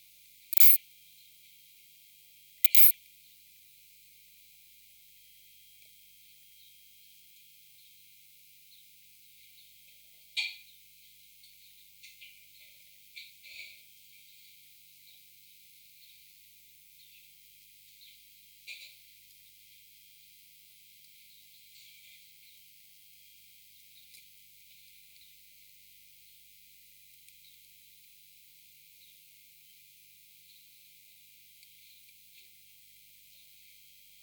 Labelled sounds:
Cyprian Plump Bush-cricket (Isophya mavromoustakisi)
- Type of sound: calling song